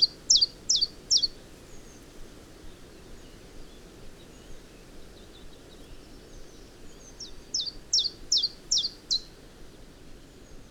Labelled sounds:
Common Chiffchaff (Phylloscopus collybita)
- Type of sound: song